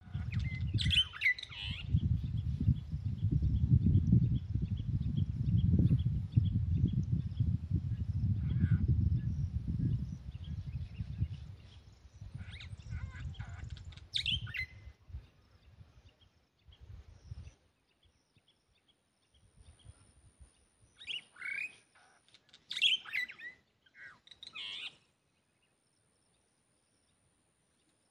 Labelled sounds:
Rüppell's Starling (Lamprotornis purpuroptera)
- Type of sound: call
- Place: Missenyi, old kagera sugar, Kagera Region, Tanzania
- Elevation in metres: 1200
- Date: 2023-03-18 16:14